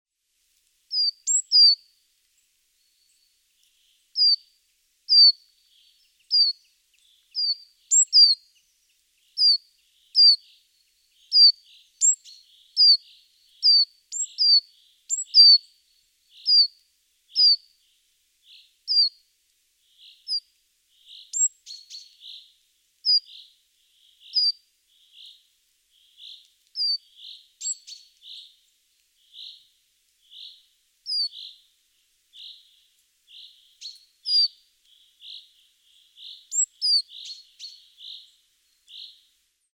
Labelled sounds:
Coal Tit (Periparus ater)
- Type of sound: call
- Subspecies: ater
- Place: Gmina Leoncin, Powiat nowodworski, mazowieckie, Poland
- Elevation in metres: 90
- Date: 2015-04-17 14:00